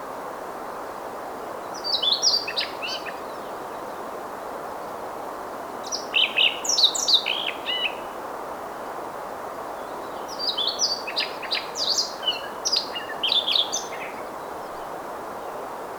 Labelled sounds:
Siberian Rubythroat (Calliope calliope)
- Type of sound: song